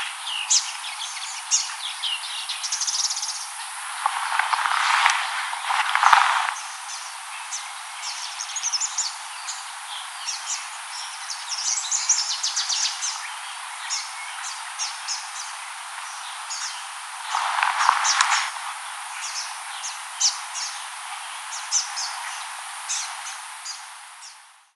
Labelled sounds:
Northern Double-collared Sunbird (Cinnyris reichenowi)